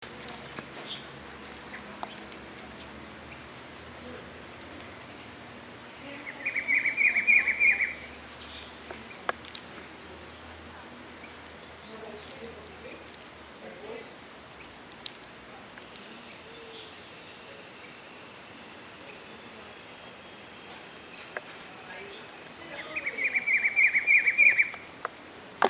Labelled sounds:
Rufous-browed Peppershrike (Cyclarhis gujanensis)
- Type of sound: song
- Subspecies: ochrocephala
- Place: Jardim Leonor, Itatiba, SP, Brazil
- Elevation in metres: 750
- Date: 2015-05-10 11:00
- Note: a single perched individual on an Ipe tree (Tabebuia sp.); no filter; Habitat: house backyard; people chattering in the background